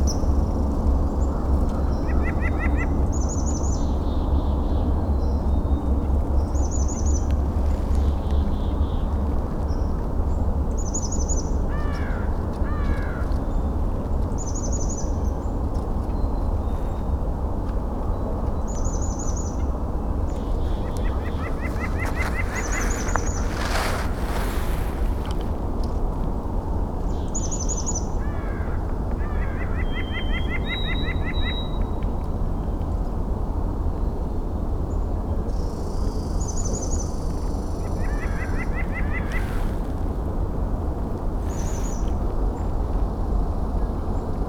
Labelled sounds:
White-breasted Nuthatch (Sitta carolinensis)